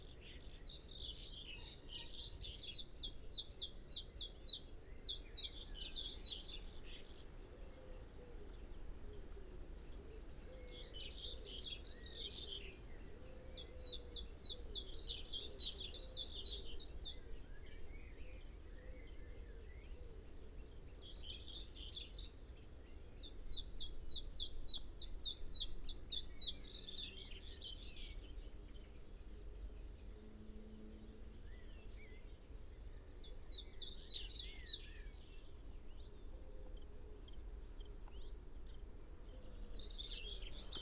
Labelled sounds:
Common Chiffchaff (Phylloscopus collybita)
- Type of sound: song
- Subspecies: collybita
- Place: Ryedale District (near Helperthorpe), North Yorkshire, England, United Kingdom
- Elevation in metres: 80
- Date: 2022-05-28 08:27